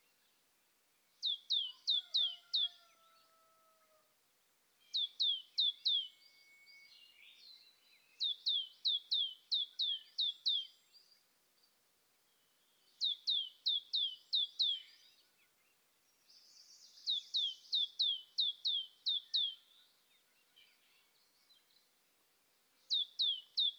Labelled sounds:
Green-backed Tit (Parus monticolus)
- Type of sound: song